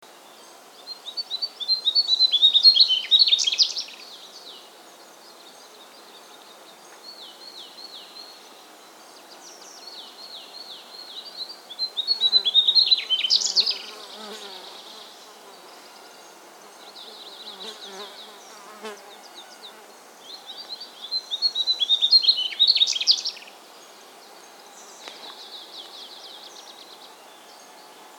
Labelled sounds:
Mugimaki Flycatcher (Ficedula mugimaki)
- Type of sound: song
- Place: Vaninskiy rayon, Khabarovsk Krai, Russian Federation
- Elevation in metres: 50
- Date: 2013-06-15 11:30